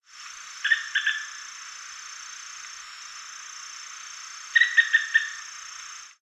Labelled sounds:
Flammulated Bamboo Tyrant (Hemitriccus flammulatus)
- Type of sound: call
- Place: Pantiacolla Lodge, Madre de Dios, Peru
- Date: 2009-07-28 11:00